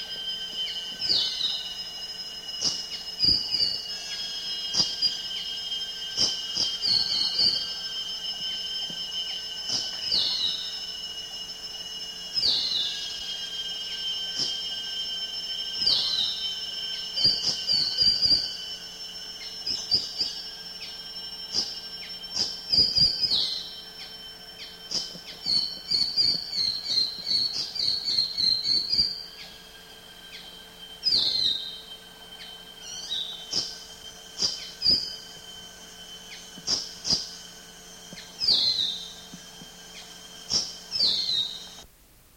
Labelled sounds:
Streaked Bulbul (Ixos malaccensis)
- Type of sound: song